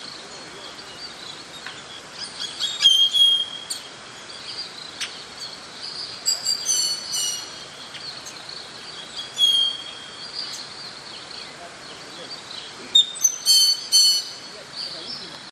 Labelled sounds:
Greater Antillean Grackle (Quiscalus niger)
- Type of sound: song